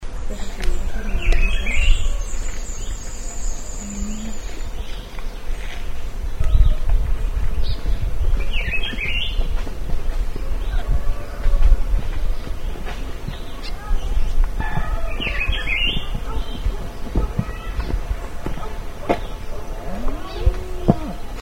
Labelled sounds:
Rufous-browed Peppershrike (Cyclarhis gujanensis)
- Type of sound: song
- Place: Vereda Cumaca, Municipio de Tibacuy, Cundinamarca, Colombia
- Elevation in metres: 1510
- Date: 2010-01-02 07:00